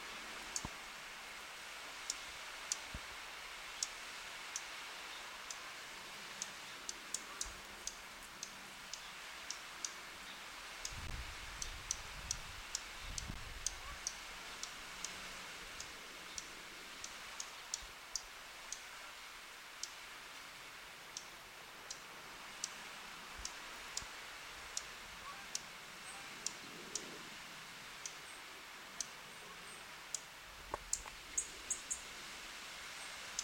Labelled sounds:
Dark-eyed Junco (Junco hyemalis)
- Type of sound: call
- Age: adult
- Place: Port Townsend, Jefferson County, Washington, United States
- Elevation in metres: 10
- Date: 2020-08-07 09:45
- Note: habitat: coniferous forest atop a bluff on the puget sound. Bird perched on a dead tree branch about 10 ft from the bluffs edge. some wind noise from the sea breeze and canadian geese flying towards the bluff from out at sea